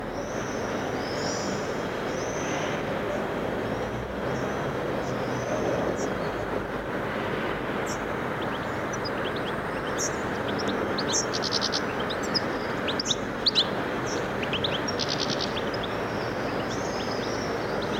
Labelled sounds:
Spotted Flycatcher (Muscicapa striata)
- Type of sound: flight call
- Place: Plaça Vila VNG - Catalunya, Spain
- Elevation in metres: 20
- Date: 2022-06-09 07:40